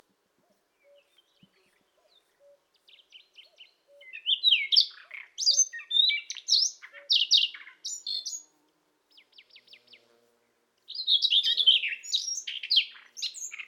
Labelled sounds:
Siberian Rubythroat (Calliope calliope)
- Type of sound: song
- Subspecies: calliope
- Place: Binder, Khentii, Mongolia
- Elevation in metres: 1300
- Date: 2018-06-27 18:30